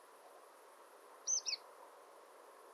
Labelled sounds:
Tree Pipit (Anthus trivialis)
- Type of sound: nocturnal flight call
- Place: Bielefeld, North Rhine-Westphalia, Germany
- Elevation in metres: 110
- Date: 2021-08-30 23:55